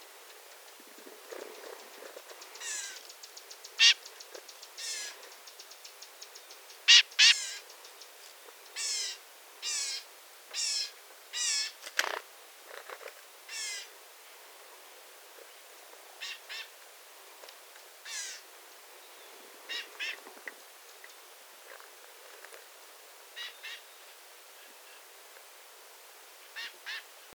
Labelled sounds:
Black-capped Gnatcatcher (Polioptila nigriceps)
- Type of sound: call
- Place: Chino Canyon, Santa Cruz Co., Arizona, United States
- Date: 2009-01-01 09:00
- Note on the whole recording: natural calls from a pair of birds; most the foreground calls from a male bird